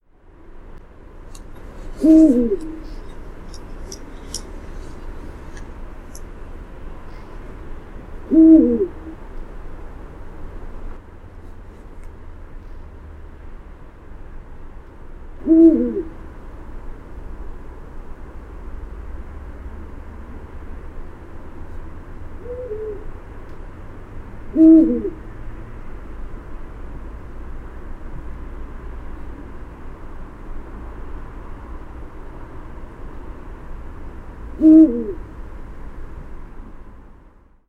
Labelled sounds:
Eurasian Eagle-Owl (Bubo bubo)
- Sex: female, male
- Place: Jönköping, Jönköping, Jönköpings län, Sweden
- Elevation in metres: 100
- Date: 2017-02-18 17:30